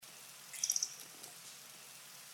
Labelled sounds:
Red-breasted Flycatcher (Ficedula parva)
- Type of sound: call
- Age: adult
- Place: Haiwan Forest Park, Fengxian, Shanghai, China
- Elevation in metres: 0
- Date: 2013-12-14 13:31